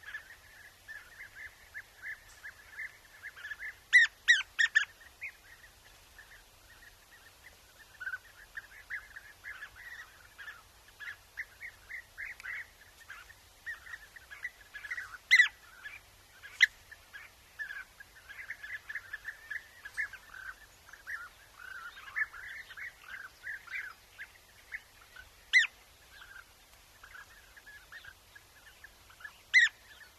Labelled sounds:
European Bee-eater (Merops apiaster)